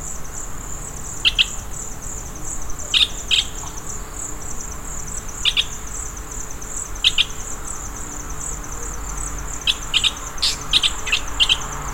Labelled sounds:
Fork-tailed Drongo (Dicrurus adsimilis)
- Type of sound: alarm call